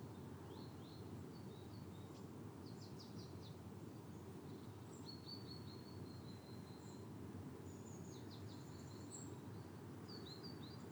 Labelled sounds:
Eurasian Blue Tit (Cyanistes caeruleus)
- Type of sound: call